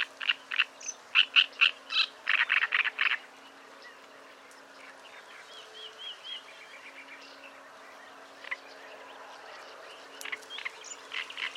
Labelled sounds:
Great Reed Warbler (Acrocephalus arundinaceus)
- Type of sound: song